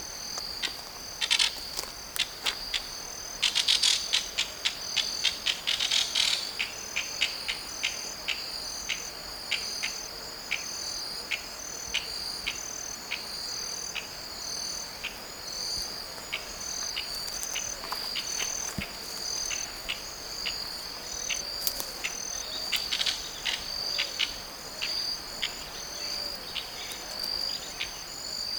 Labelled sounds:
Ringed Kingfisher (Megaceryle torquata)
- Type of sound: call
- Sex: male
- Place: Campo Mourão, Paraná, Brazil
- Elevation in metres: 650
- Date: 2015-05-02 16:00